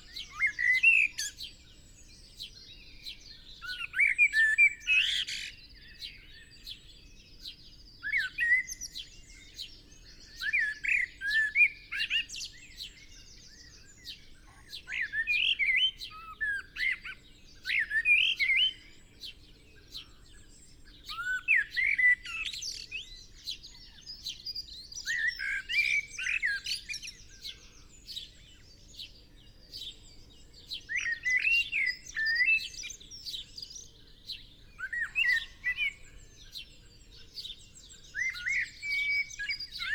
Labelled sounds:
Common Blackbird (Turdus merula)
- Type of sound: song